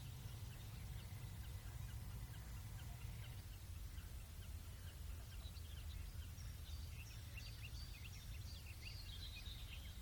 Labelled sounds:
Common Snipe (Gallinago gallinago)
- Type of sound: song
- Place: Gifhorn (near Parsau), Niedersachsen, Germany
- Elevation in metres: 60
- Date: 2021-06-05 08:30